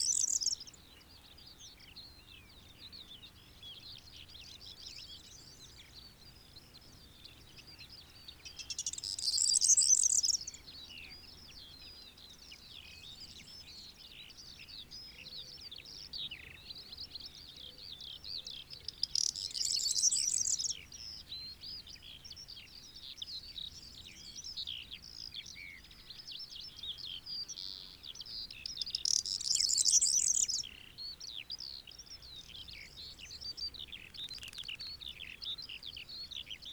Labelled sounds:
Corn Bunting (Emberiza calandra)